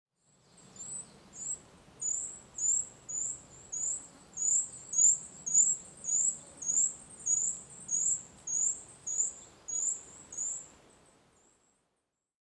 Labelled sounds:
Eurasian Treecreeper (Certhia familiaris)
- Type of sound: call
- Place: Le Bousquet, Aude, Occitanie, France
- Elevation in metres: 1600
- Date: 2022-07-15 08:50